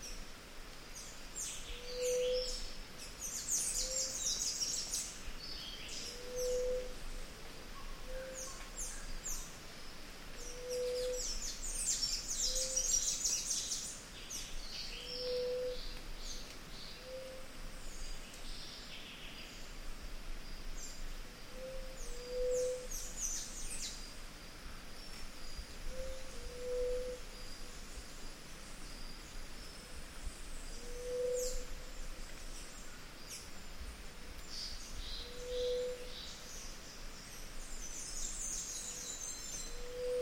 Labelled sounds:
Azuero Dove (Leptotila battyi)
- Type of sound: song